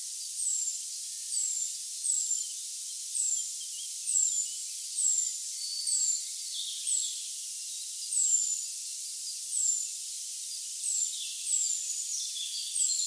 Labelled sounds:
European Robin (Erithacus rubecula)
- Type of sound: alarm call